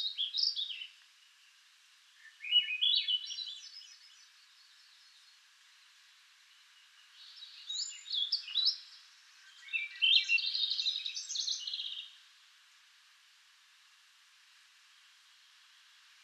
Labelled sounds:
Swainson's Thrush (Catharus ustulatus)